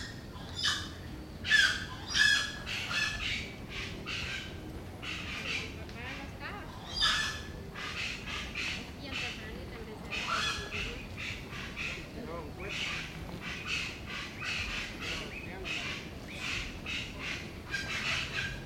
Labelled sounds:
Plain Chachalaca (Ortalis vetula)